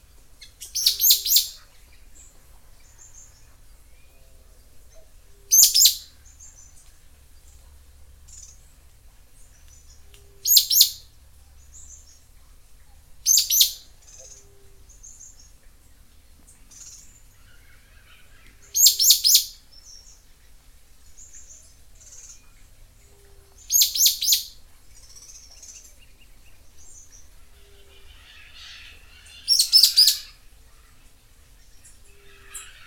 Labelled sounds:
Black-billed Scythebill (Campylorhamphus falcularius)
- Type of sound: call
- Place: Botucatu, São Paulo, Brazil
- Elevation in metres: 850
- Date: 2018-08-16 10:00